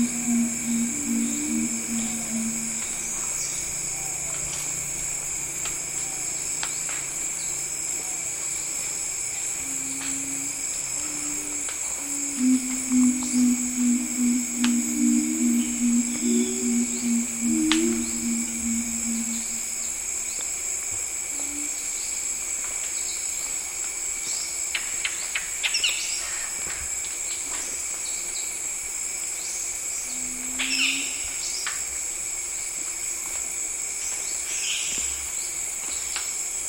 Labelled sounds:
Goliath Coucal (Centropus goliath)